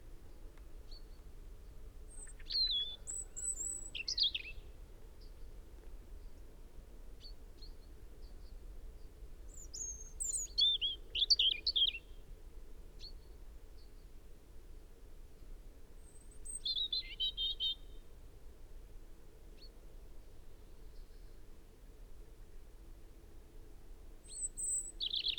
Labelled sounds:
European Robin (Erithacus rubecula)
- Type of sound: song
- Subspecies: melophilus
- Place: Ryedale District, (near West Lutton), North Yorkshire, England, United Kingdom
- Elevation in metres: 100
- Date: 2021-02-01 08:43